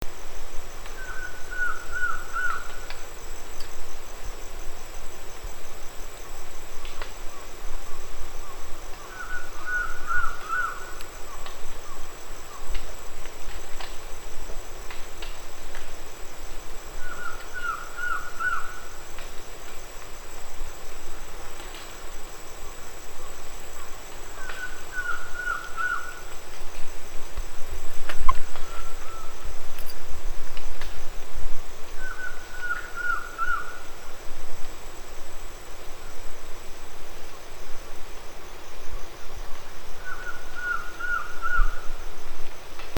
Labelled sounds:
Collared Trogon (Trogon collaris)
- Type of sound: song
- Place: Ramal Seringal Cachoeira, Xapuri, Acre, Brazil
- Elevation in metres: 260
- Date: 2013-06-24 07:30